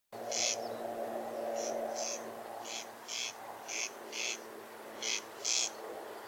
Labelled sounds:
Corn Crake (Crex crex)
- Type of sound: song
- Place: Amerongen, Utrechtse Heuvelrug, Utrecht, Netherlands
- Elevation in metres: 0
- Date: 2012-05-20 14:05